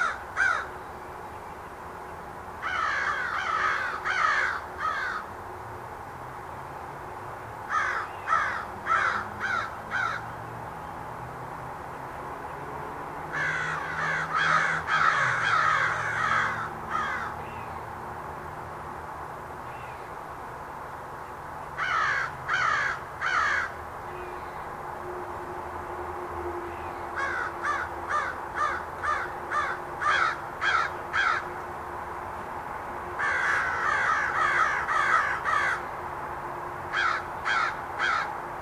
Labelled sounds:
American Crow (Corvus brachyrhynchos)
- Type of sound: call